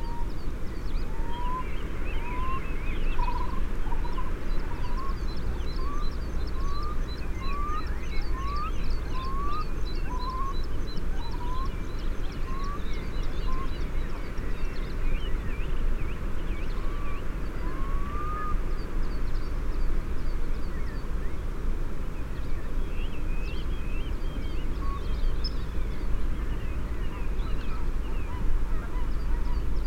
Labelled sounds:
Eurasian Curlew (Numenius arquata)